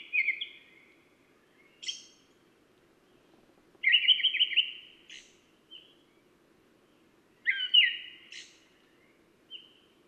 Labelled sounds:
Black Thrush (Turdus infuscatus)
- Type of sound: song